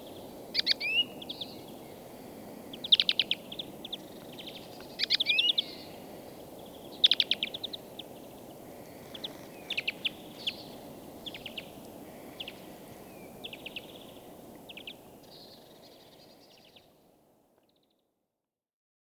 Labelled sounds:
European Greenfinch (Chloris chloris)